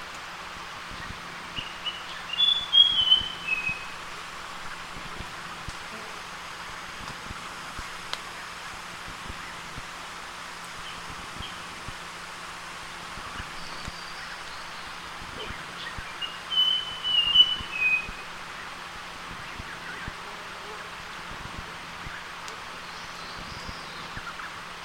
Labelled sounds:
Northern Fantail (Rhipidura rufiventris)